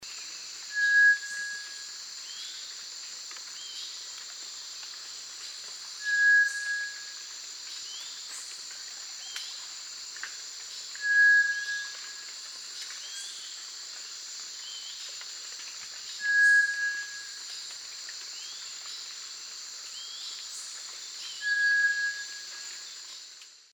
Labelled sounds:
Cinereous Tinamou (Crypturellus cinereus)
- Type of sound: song
- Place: Borba, Amazonas, Brazil
- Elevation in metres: 30
- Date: 2004-08-16 06:21